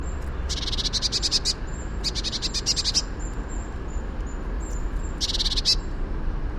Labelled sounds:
Eurasian Blue Tit (Cyanistes caeruleus)
- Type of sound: call
- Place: Fort de la Bastille, Grenoble, Isère, Auvergne-Rhône-Alpes, France
- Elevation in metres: 440
- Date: 2016-10-05 11:30